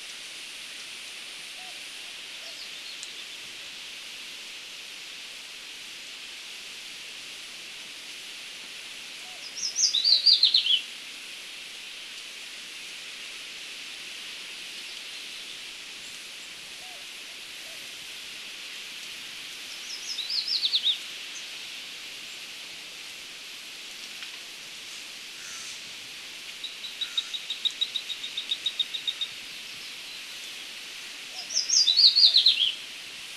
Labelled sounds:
Mangrove Warbler (Setophaga petechia)
- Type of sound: song